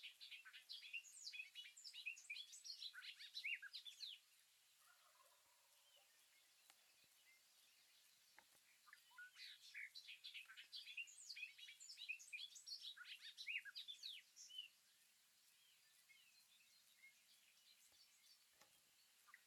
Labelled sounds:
Bobolink (Dolichonyx oryzivorus)
- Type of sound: song